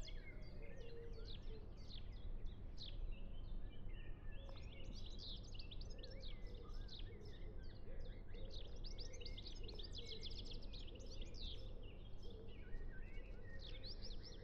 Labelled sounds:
Eurasian Tree Sparrow (Passer montanus)
- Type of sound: call